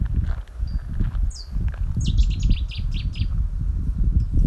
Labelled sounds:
Cetti's Warbler (Cettia cetti)
- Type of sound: song
- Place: Purfleet, Thurrock, England, United Kingdom
- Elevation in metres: 0
- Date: 2023-07-02 10:00